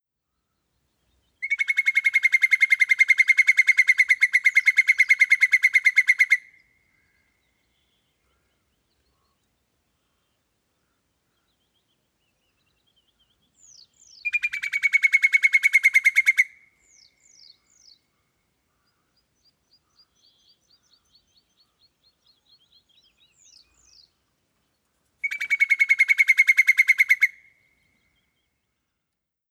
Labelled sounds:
Eurasian Whimbrel (Numenius phaeopus)
- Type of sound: alarm call
- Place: Gransjön, Vilhelmina Municipality, Västerbotten County, Sweden
- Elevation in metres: 550
- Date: 2022-06-09 22:00